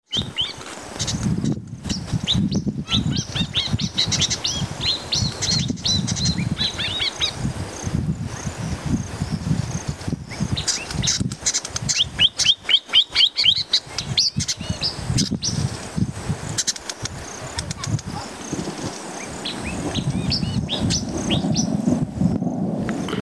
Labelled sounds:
Red-faced Cisticola (Cisticola erythrops)
- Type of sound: song
- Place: Kibungo area, Rwanda
- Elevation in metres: 1450
- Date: 2010-09-06 08:00